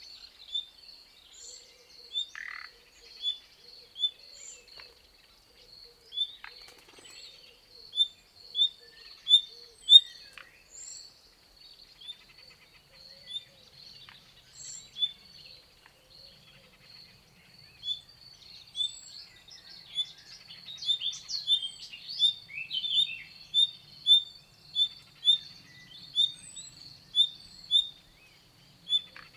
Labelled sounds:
Common Nightingale (Luscinia megarhynchos)
- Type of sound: alarm call